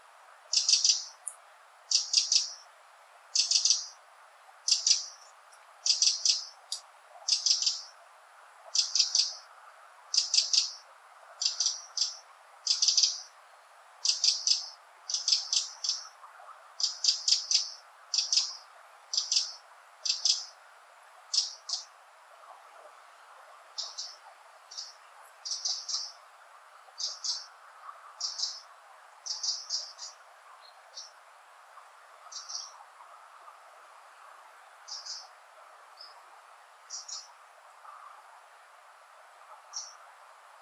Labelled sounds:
Eurasian Wren (Troglodytes troglodytes)
- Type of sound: call